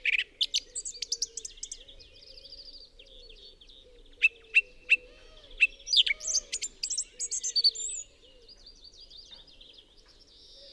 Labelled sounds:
Song Thrush (Turdus philomelos)
- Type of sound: song